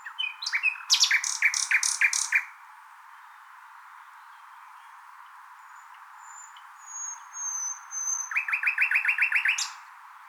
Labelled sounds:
Common Nightingale (Luscinia megarhynchos)
- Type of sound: song